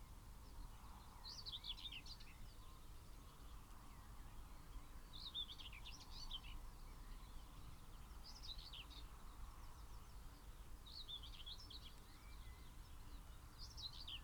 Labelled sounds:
Common Whitethroat (Curruca communis)
- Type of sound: song